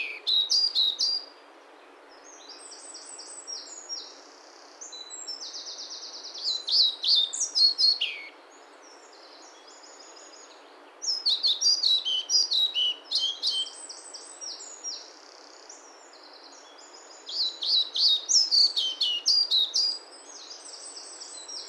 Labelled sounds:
European Pied Flycatcher (Ficedula hypoleuca)
- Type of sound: song